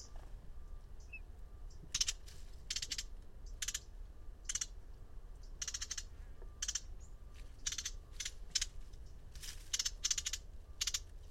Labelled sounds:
Sinaloa Wren (Thryophilus sinaloa)
- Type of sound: call